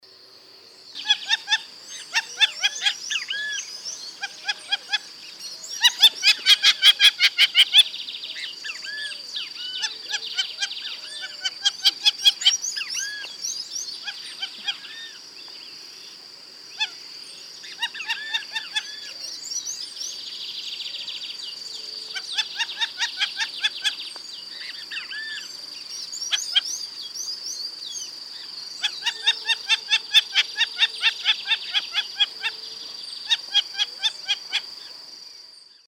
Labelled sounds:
Wattled Jacana (Jacana jacana)
- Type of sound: call
- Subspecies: jacana
- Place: Cunha. Sítio Paraitinga, Brazil
- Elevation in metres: 780
- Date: 2006-01-02 05:57
- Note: Farmland, with river and marsh. Single bird, running away up a track